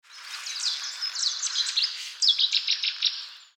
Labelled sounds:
Cetti's Warbler (Cettia cetti)
- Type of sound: song
- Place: Arrondissement de Beaune (near Gevrey-Chambertin), Côte-d'Or, Bourgogne-Franche-Comté, France
- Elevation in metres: 220
- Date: 2023-03-19 08:30